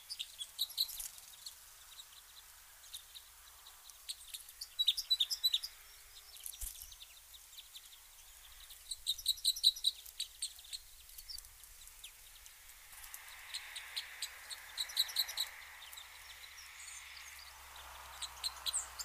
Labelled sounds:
Red Crossbill (Loxia curvirostra)